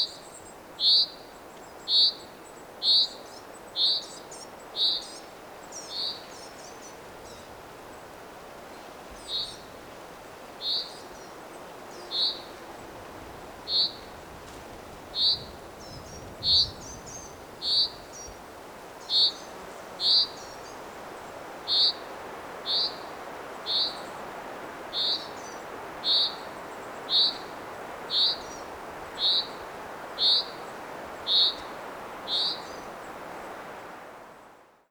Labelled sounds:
Common Chaffinch (Fringilla coelebs)
- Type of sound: call